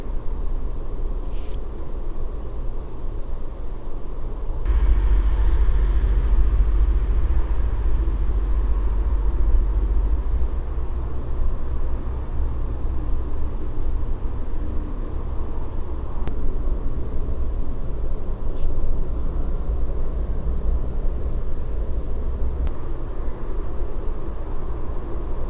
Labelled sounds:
Redwing (Turdus iliacus)
- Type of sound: nocturnal flight call
- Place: Copper Lane, Meath, County Meath, Ireland
- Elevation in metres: 90
- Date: 2021-12-22 04:30
- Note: Very good movement All night